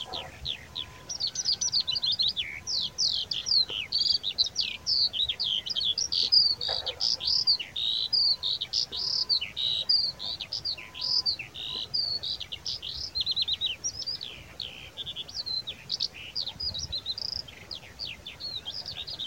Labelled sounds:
Eurasian Skylark (Alauda arvensis)
- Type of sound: song
- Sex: male
- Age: adult
- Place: Donja Bebrina, Općina Klakar, Brod-Posavina County, Croatia
- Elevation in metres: 80
- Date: 2022-03-24 09:30
- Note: flight song, cca 20 m height